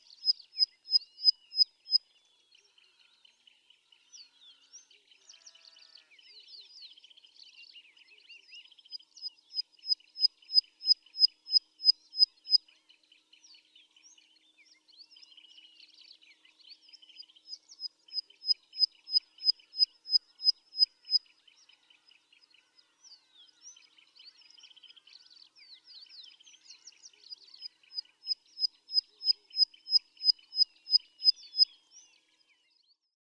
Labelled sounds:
Neddicky (Cisticola fulvicapilla)
- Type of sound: song